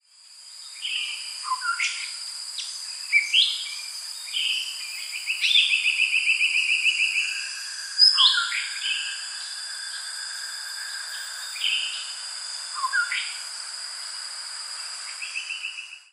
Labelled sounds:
Sunda Scimitar Babbler (Pomatorhinus bornensis)
- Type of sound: song
- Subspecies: occidentalis
- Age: adult
- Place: Kuala Kubu Bharu, Hulu Selangor, Selangor, Malaysia
- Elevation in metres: 950
- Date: 2013-07-24 09:30